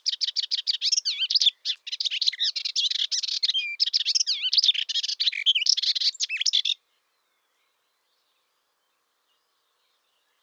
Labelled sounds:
Melodious Warbler (Hippolais polyglotta)
- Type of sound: song